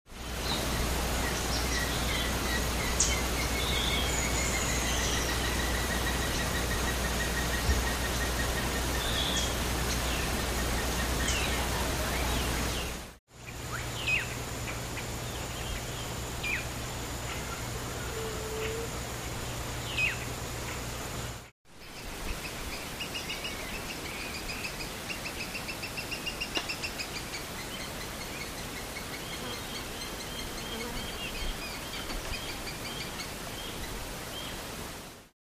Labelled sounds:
Ivory-billed Woodcreeper (Xiphorhynchus flavigaster)
- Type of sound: call, song, chatter
- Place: Belize Lamanai Outpost Lodge, Belize
- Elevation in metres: 20
- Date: 2011-04-01